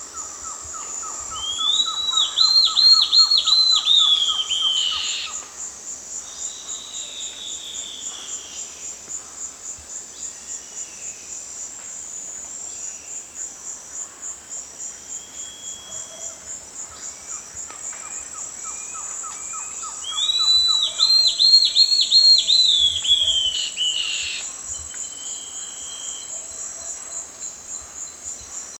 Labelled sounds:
Hairy-crested Antbird (Rhegmatorhina melanosticta)
- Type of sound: song